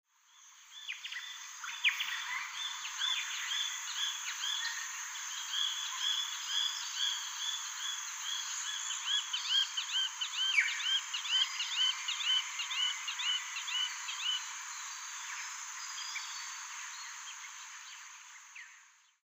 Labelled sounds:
Flat-billed Kingfisher (Todiramphus recurvirostris)
- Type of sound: call
- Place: Upolu, Vaisigano Valley, Afiamalu area, Western Samoa
- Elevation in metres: 700
- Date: 2012-07-18 08:03
- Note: Bird calling in mid strata of secondary forest. Equipment used: Telinga pro7 Stereo Dat Mic, Sound Devices 702